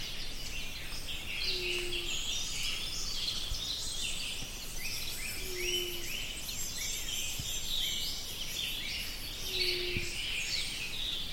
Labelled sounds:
Ruddy Quail-Dove (Geotrygon montana)
- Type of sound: song
- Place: Ilhabela, São Paulo, Brazil
- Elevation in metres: 190
- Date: 2012-09-06 14:00